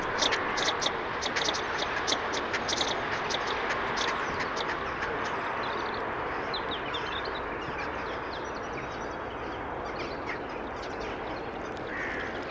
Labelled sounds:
Northern Shoveler (Spatula clypeata)
- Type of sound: call
- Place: Cork, Cork City, County Cork, Ireland
- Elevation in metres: 30
- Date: 2022-01-16 08:00